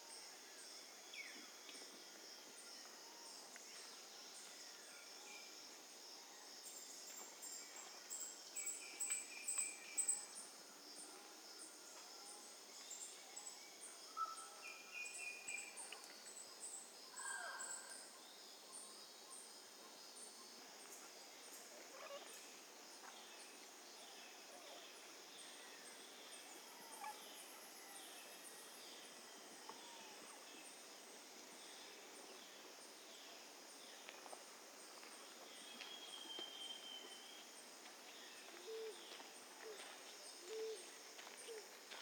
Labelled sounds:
Scaled Pigeon (Patagioenas speciosa)
- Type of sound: song